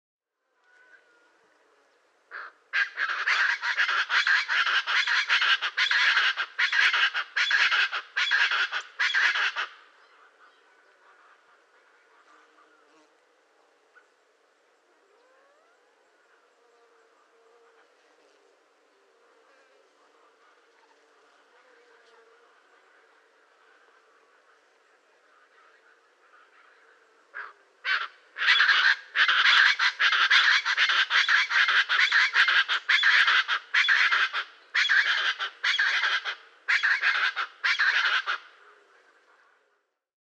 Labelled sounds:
Chaco Chachalaca (Ortalis canicollis)
- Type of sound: song
- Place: North-east of Taco Pozo, Chaco, Argentina
- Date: 2013-10-22 17:00